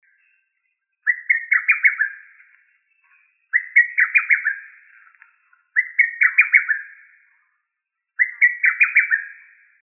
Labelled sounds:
Lesser Cuckoo (Cuculus poliocephalus)
- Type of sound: song
- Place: Kuankuoshui, Zunyi, Guizhou, China
- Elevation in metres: 1200
- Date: 2019-07-14 14:00